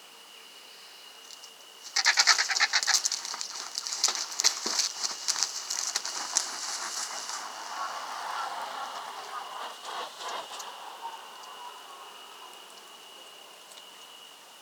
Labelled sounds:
Griffon Vulture (Gyps fulvus)
- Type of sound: call
- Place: Parque Nacional de Monfragüe (near Torrejón el Rubio), Cáceres, Extremadura, Spain
- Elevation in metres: 260
- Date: 2018-07-01 07:00